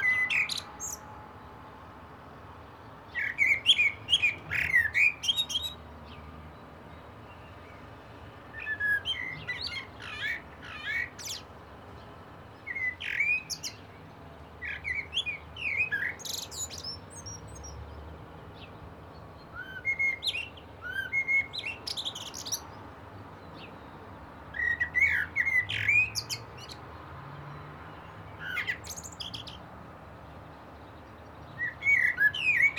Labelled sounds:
Common Blackbird (Turdus merula)